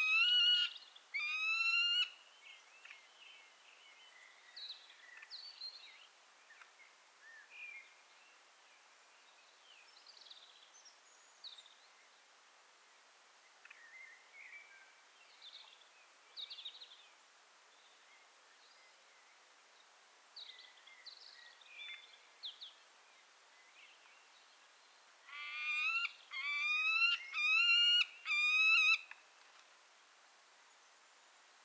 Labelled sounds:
Peregrine Falcon (Falco peregrinus)
- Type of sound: call